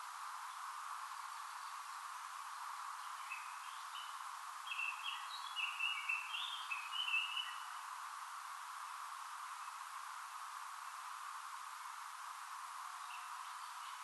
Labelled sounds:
Eurasian Blackcap (Sylvia atricapilla)
- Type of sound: song